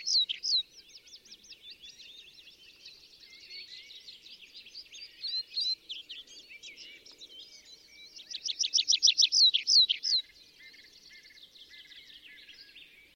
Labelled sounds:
Tree Pipit (Anthus trivialis)
- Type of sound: song